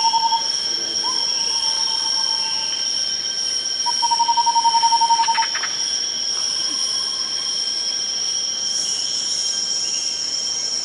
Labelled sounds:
Grey-hooded Babbler (Cyanoderma bicolor)